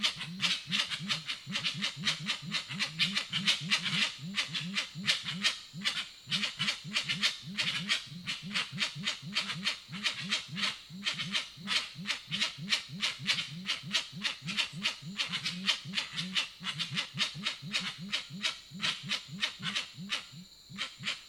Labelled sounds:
Grey-winged Trumpeter (Psophia crepitans)